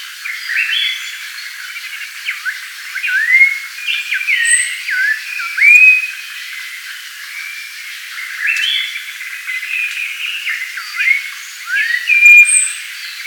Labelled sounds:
Tanzanian Illadopsis (Illadopsis distans)
- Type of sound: song